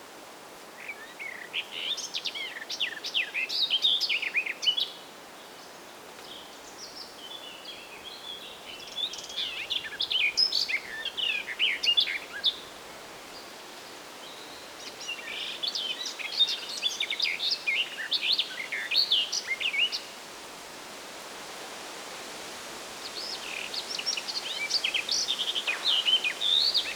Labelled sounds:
Garden Warbler (Sylvia borin)